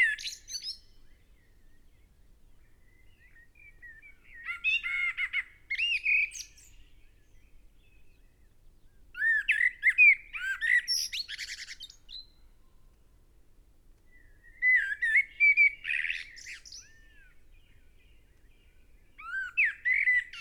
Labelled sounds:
Common Blackbird (Turdus merula)
- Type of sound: song